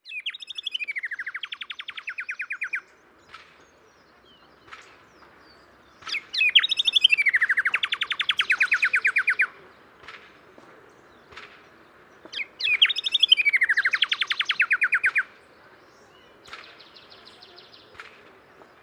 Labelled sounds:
Abyssinian Catbird (Sylvia galinieri)
- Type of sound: song
- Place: Addis Ababa, Ethiopia
- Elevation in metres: 2300
- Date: 2023-05-04 09:30